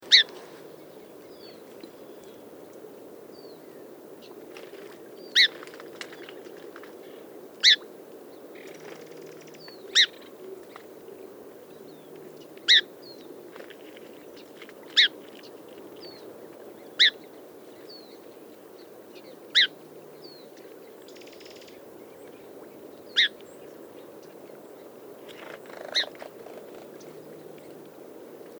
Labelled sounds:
Song Sparrow (Melospiza melodia)
- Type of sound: call
- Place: Pt Reyes, Marin County, California, United States
- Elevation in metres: 150
- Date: 2017-10-05 07:46
- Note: call most frequently heard from our Song Sparrows